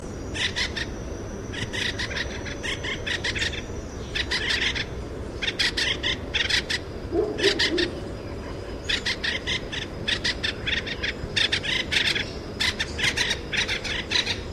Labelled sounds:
Acorn Woodpecker (Melanerpes formicivorus)
- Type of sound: song
- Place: Manizales, Manizales, Caldas, Colombia
- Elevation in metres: 1900
- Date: 2016-08-17 08:00